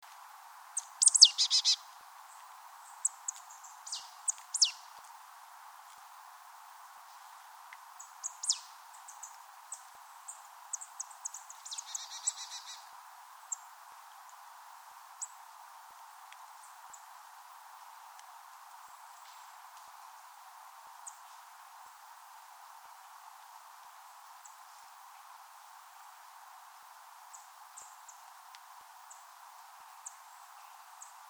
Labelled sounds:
Marsh Tit (Poecile palustris)
- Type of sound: call
- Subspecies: palustris
- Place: Lage Vuursche, Baarn, Netherlands
- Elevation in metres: 20
- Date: 2009-01-02 11:00
- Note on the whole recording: calls of two birds together (probably pair) during feeding in mixed forest